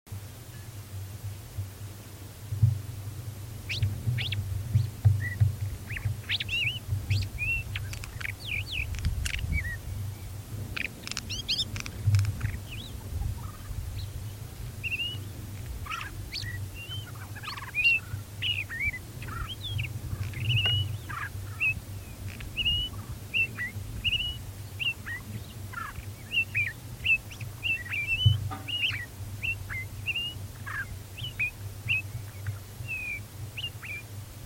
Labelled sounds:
Ant-eating Chat (Myrmecocichla formicivora)
- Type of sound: song
- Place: Mountain Zebra Park, Cradock, Eastern Cape, South Africa
- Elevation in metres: 1100
- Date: 2014-08-24 03:00
- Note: No modification of call. Habitat is open Karoo veld. The male was displaying for the female